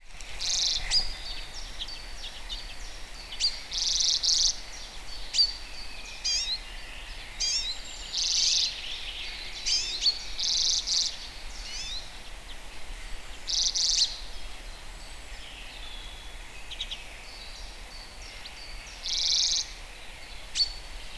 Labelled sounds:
Lesser Redpoll (Acanthis cabaret)
- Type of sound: call
- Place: East Hertfordshire District, Hertfordshire, England, United Kingdom
- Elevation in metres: 90
- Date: 2024-03-21 08:42